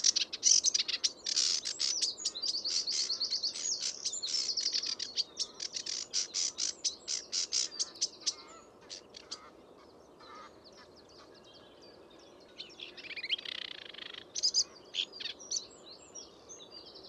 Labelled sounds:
Sedge Warbler (Acrocephalus schoenobaenus)
- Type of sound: song